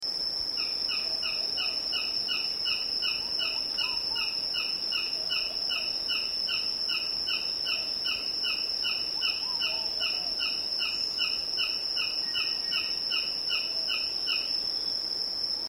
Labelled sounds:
Choco Tapaculo (Scytalopus chocoensis)
- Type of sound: call, long call
- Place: cloud forest at Pirre Camp, Cerro Pirre, Darien, Panama
- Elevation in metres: 1300
- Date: 2009-06-26 6:30